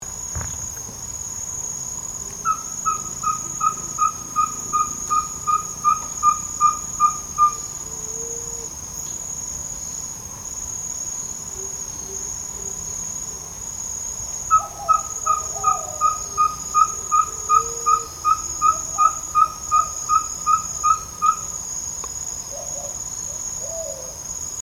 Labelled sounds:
Ferruginous Pygmy Owl (Glaucidium brasilianum)
- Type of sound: song
- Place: Manzanillo, Provincia de Puntarenas, Costa Rica
- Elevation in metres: 20
- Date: 2020-12-09 05:30
- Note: About 10m away in hotel gardens